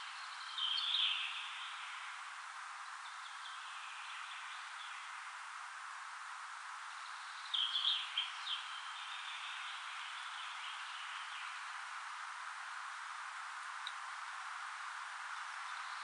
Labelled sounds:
Common Chaffinch (Fringilla coelebs)
- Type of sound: song